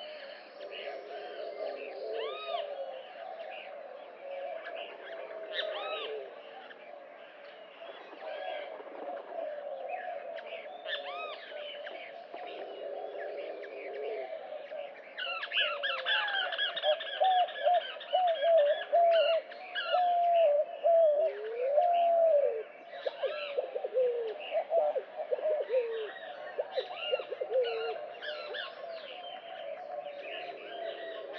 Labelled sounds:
Red-billed Pigeon (Patagioenas flavirostris)